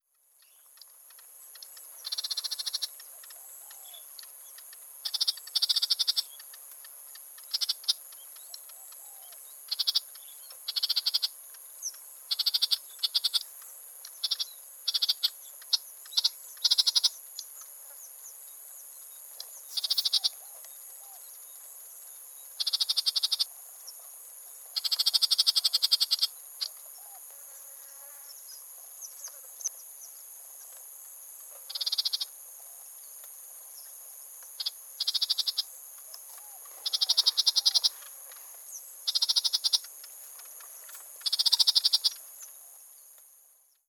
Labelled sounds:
Oriental Reed Warbler (Acrocephalus orientalis)
- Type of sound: call
- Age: adult
- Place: Chui Chak Paddyfields, Perak, Malaysia
- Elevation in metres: 20
- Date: 2024-01-06 08:30